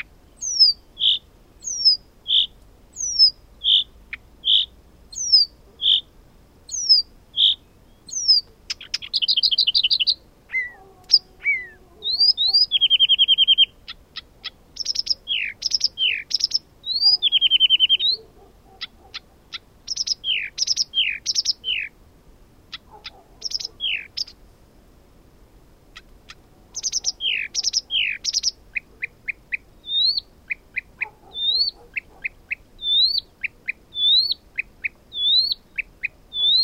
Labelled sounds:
Blyth's Reed Warbler (Acrocephalus dumetorum)
- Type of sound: song